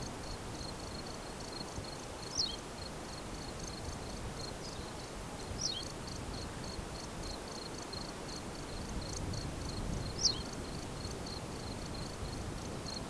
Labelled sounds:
Berthelot's Pipit (Anthus berthelotii)
- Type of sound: song